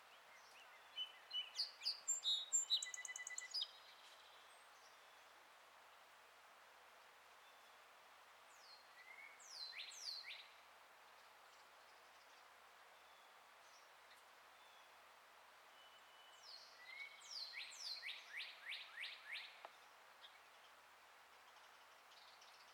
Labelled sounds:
Song Sparrow (Melospiza melodia)
- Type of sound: song
- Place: Pittsburgh, Allegheny County, Pennsylvania, United States
- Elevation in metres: 320
- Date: 2020-05-02 12:30